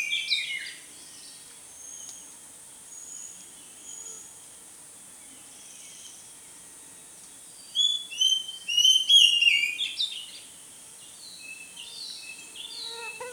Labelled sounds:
Blue-black Grosbeak (Cyanoloxia cyanoides)
- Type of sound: song